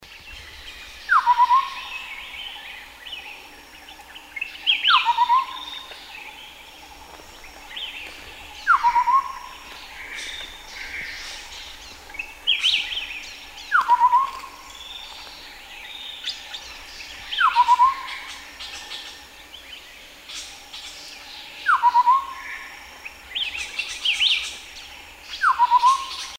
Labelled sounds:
White-browed Scimitar Babbler (Pomatorhinus schisticeps)
- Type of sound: song
- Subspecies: olivaceus
- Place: Kaeng Krachen National Park, Khao Pakarang, KM 7-12, Phetchaburi, Thailand
- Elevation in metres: 275
- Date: 2012-01-24
- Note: Bird doing his best not to be seen in a vine tangle